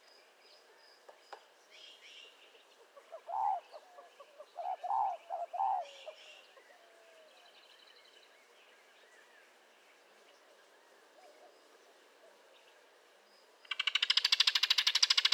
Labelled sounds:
Inca Dove (Columbina inca)